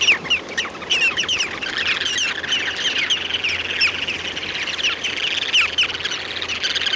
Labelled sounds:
Ruddy Turnstone (Arenaria interpres)
- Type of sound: call, flight call
- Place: Île-de-Sein, Finistère, Bretagne, France
- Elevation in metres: 0
- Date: 2019-10-12 09:00